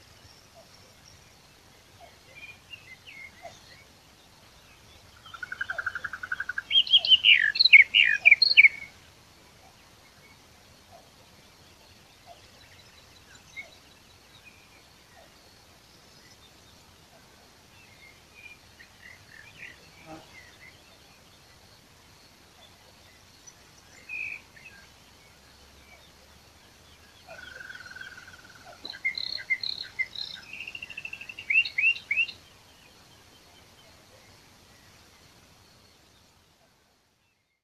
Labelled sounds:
Eastern Orphean Warbler (Curruca crassirostris)
- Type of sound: song